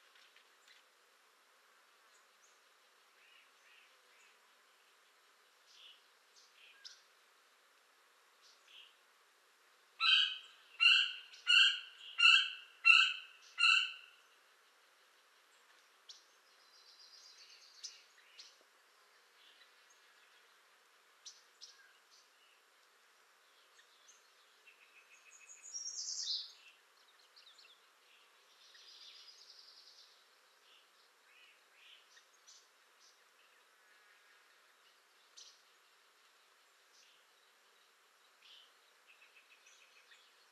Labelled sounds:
Gila Woodpecker (Melanerpes uropygialis)
- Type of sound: call